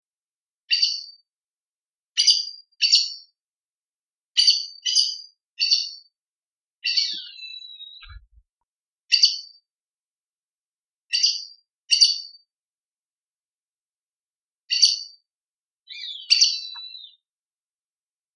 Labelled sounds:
Fiery-billed Aracari (Pteroglossus frantzii)
- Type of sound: call
- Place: Punta Burica, Chiriqui, Panama
- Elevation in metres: 100
- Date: 2006-05-12 08:00
- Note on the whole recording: my life bird, filmed while calling